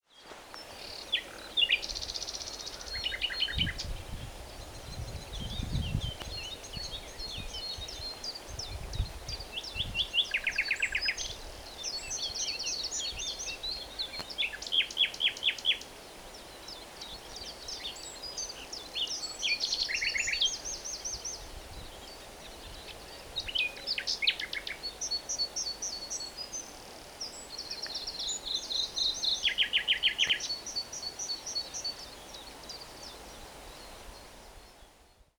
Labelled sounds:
Common Nightingale (Luscinia megarhynchos)
- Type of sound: song
- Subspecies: megarhynchos
- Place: Great Britain (near Setchey), Norfolk, England, United Kingdom
- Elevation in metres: 0
- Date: 2020-05-12 09:30